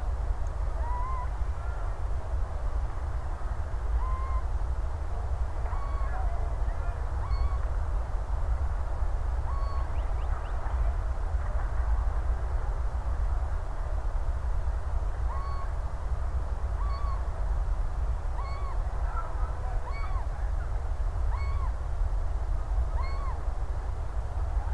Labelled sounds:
Little Owl (Athene noctua)
- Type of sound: call